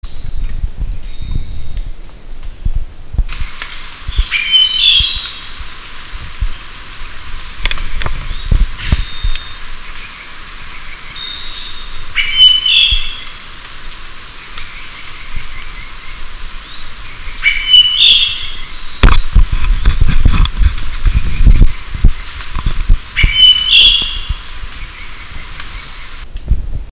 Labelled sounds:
Lawrence's Thrush (Turdus lawrencii)
- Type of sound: song
- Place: Humaitá, Amazonas, Brazil
- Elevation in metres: 60
- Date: 2014-09-21 08:57